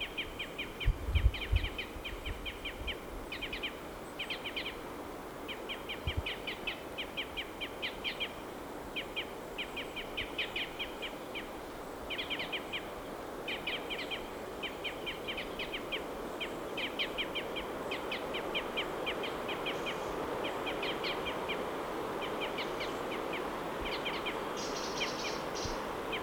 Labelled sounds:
Red Crossbill (Loxia curvirostra)